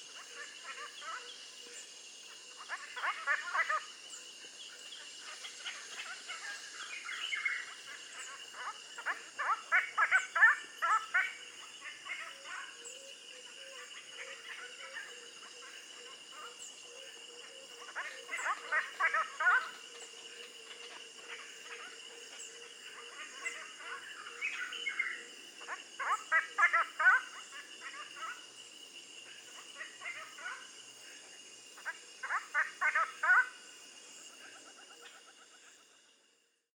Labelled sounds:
Swamp Palm Bulbul (Thescelocichla leucopleura)
- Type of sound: song